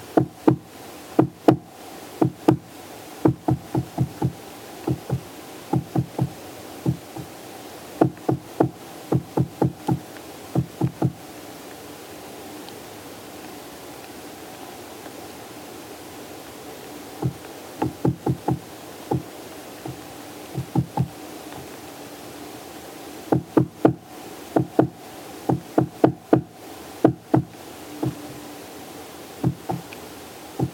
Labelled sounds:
Black Woodpecker (Dryocopus martius)
- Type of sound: drumming